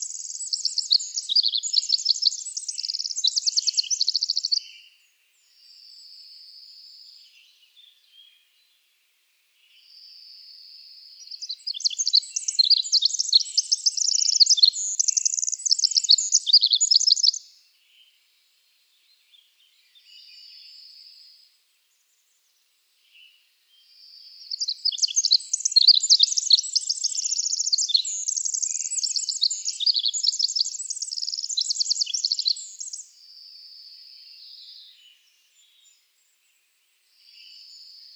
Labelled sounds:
Pacific Wren (Troglodytes pacificus)
- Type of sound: song